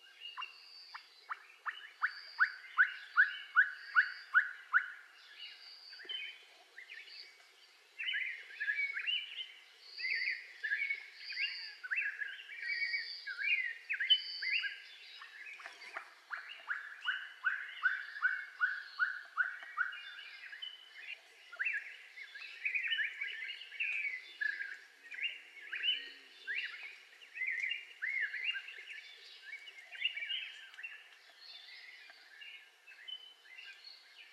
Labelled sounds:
Ferruginous Pygmy Owl (Glaucidium brasilianum)
- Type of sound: song